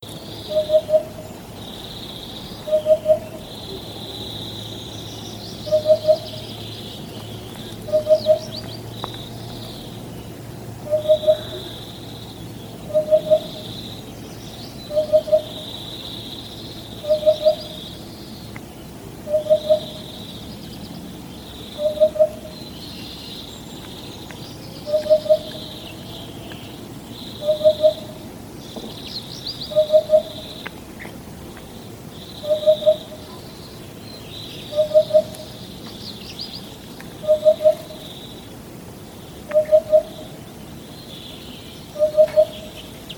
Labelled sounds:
Eurasian Hoopoe (Upupa epops)
- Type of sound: song
- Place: Kuligow, Mazowieckie region, Poland
- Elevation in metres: 60
- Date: 2009-04-22
- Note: typical three-note song